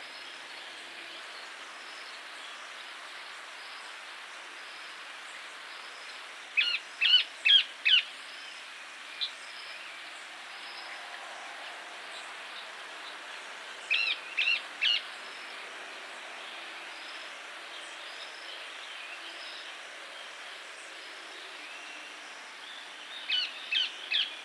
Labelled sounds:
Black-hooded Antwren (Formicivora erythronotos)